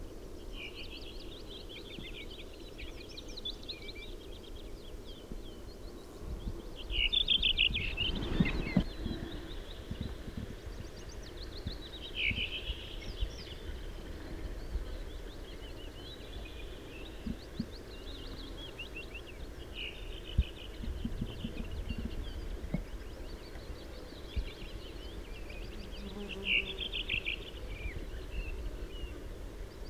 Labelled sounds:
Redwing (Turdus iliacus)
- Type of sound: song
- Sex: male
- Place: Sør-Aurdal, Innlandet, Norway
- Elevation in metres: 850
- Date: 2021-06-24 07:51
- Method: in the hand